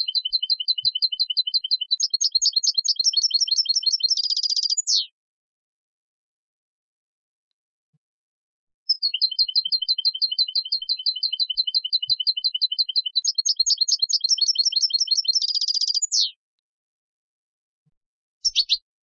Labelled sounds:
European Goldfinch (Carduelis carduelis)
- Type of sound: song